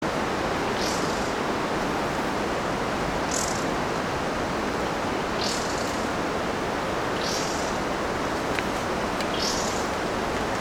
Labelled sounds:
Grey-breasted Wood Wren (Henicorhina leucophrys)
- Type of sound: call
- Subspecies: collina
- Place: Monteverde, Provincia de Guanacaste, Costa Rica
- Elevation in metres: 1600
- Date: 2017-01-15 08:30